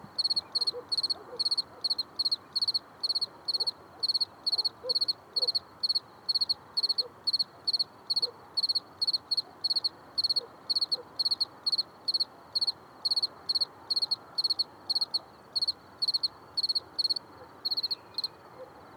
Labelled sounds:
Two-spotted Cricket (Gryllus bimaculatus)
- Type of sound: calling song
- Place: Torre D'Aires, Luz de Tavira, Tavira, Faro District, Portugal
- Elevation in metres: 0
- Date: 2022-02-11 20:22